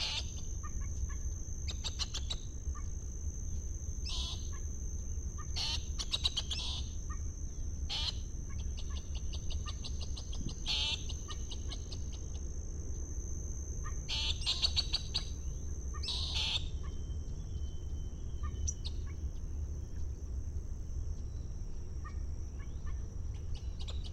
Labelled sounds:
Northern Jacana (Jacana spinosa)
- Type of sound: call